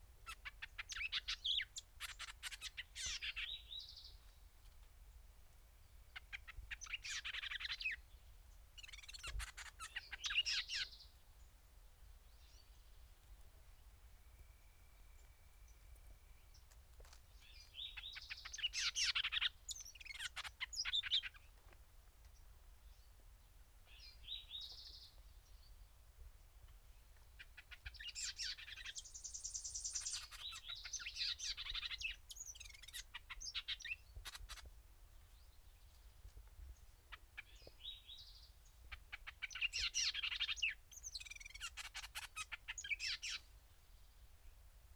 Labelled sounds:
Socorro Wren (Troglodytes sissonii)
- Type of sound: song
- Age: adult
- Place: Isla Socorro -- Volcán Everman, Mexico
- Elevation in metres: 950
- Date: 2022-02-15 10:00